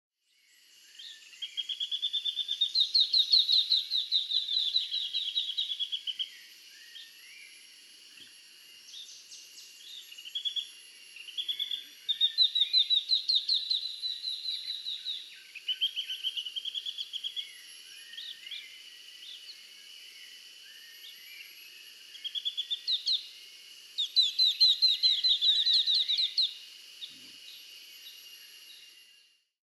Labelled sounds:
Scaly-crowned Babbler (Malacopteron cinereum)
- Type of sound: song
- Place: River trail. Taman Negara, Pahang, Malaysia
- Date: 2014-06-01 08:00